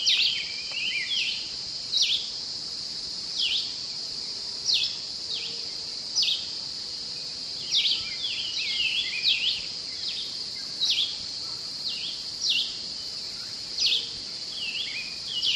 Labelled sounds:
Chivi Vireo (Vireo chivi)
- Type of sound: song